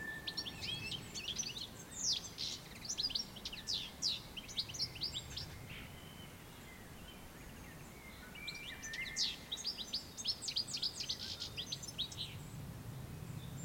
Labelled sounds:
European Goldfinch (Carduelis carduelis)
- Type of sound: song